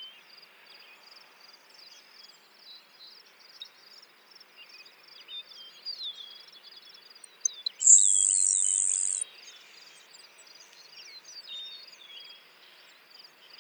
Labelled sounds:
Grasshopper Sparrow (Ammodramus savannarum)
- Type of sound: song